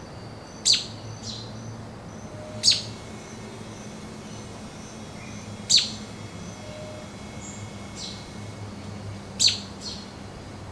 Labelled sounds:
Black-faced Antbird (Myrmoborus myotherinus)
- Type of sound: call
- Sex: male
- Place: Bosques de Bavaria, Villavicencio, Meta, Colombia
- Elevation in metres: 650
- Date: 2017-01-20 11:00
- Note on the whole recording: Myrmoborus myotherinus or Myrmoborus leucophrys?